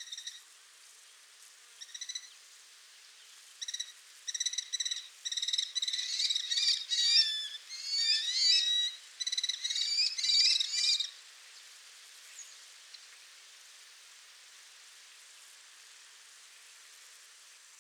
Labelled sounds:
Red-footed Falcon (Falco vespertinus)